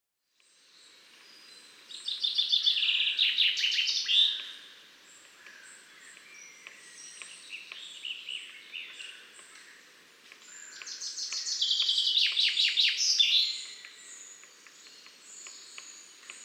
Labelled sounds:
Common Chaffinch (Fringilla coelebs)
- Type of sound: song
- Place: Boortmeerbeek, Vlaams-Brabant, Vlaanderen, Belgium
- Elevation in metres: 10
- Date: 2017-07-16 8:00